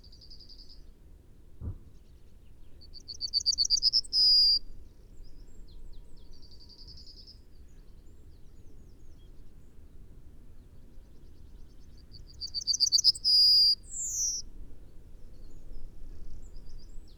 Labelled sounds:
Yellowhammer (Emberiza citrinella)
- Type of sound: song